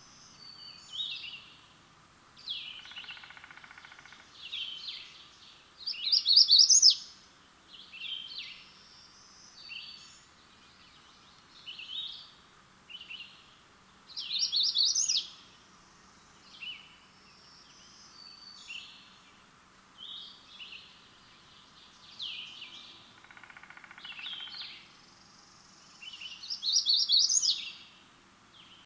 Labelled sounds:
Magnolia Warbler (Setophaga magnolia)
- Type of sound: song